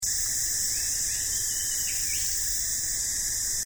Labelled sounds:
Yellow-throated Whistler (Pachycephala macrorhyncha)
- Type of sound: song
- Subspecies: pelengensis
- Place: north of Kawalu, Peleng (site 1), Indonesia
- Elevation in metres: 60
- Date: 2011-06-27 09:00
- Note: Single song phrase but hard to discern well with all the insects